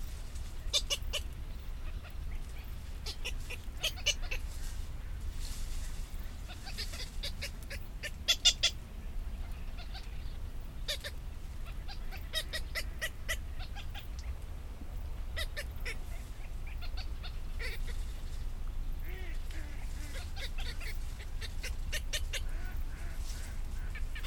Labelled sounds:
Little Bittern (Ixobrychus minutus)
- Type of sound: begging call